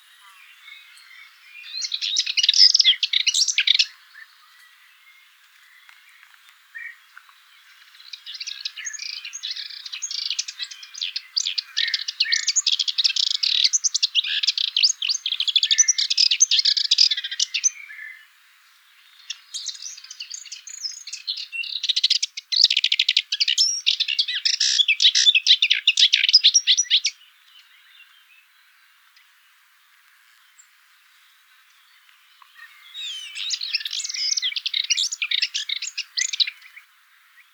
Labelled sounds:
Eastern Subalpine Warbler (Curruca cantillans)
- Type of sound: song
- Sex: male
- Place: Scansano, Provincia di Grosseto, Toscana, Italy
- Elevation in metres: 110
- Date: 2011-06-02 11:00